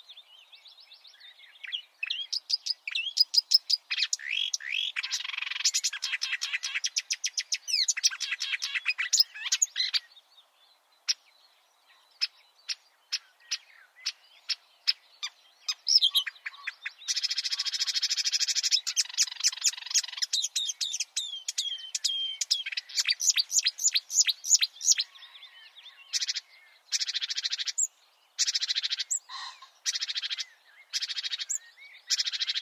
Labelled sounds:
Marsh Warbler (Acrocephalus palustris)
- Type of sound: song